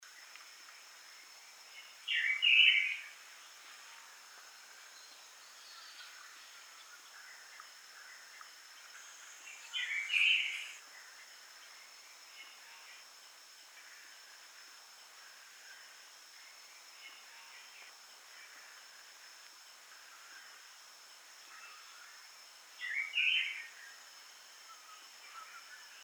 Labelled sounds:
Red-tailed Greenbul (Criniger calurus)
- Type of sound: song
- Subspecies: emini
- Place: Sempaya, Semuliki National Park, Bundibugyo, Western Region, Uganda
- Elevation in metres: 700
- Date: 2015-03-08 08:39